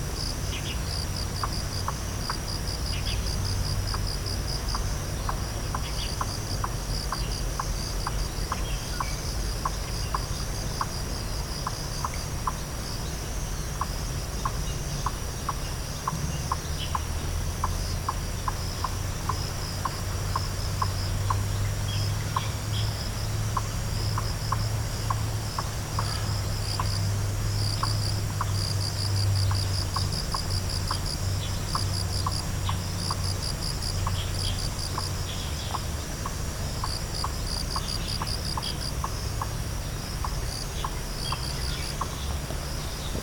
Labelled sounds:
White-breasted Waterhen (Amaurornis phoenicurus)
- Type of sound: call